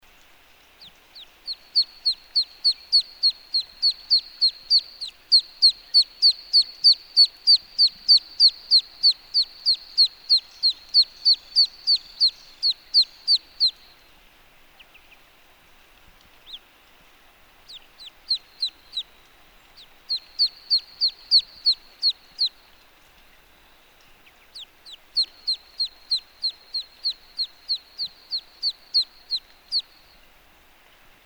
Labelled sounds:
Bronze-winged Duck (Speculanas specularis)
- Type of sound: call
- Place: Lago Colbun, VII Region, Chile
- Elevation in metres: 400
- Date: 2011-11-09 17:30
- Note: calls from a pair of chicks separated from their parents